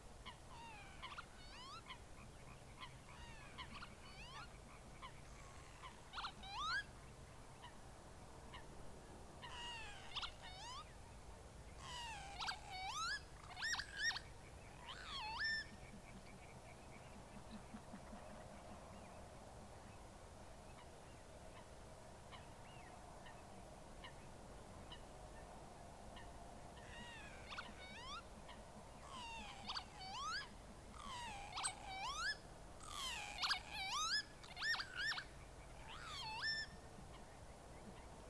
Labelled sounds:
Northern Lapwing (Vanellus vanellus)